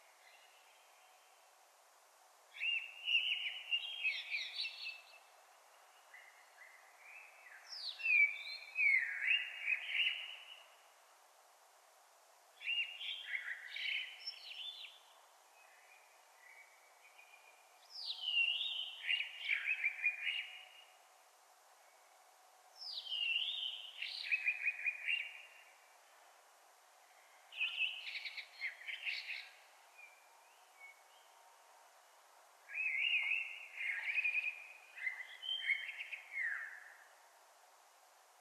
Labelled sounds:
Chinese Blackbird (Turdus mandarinus)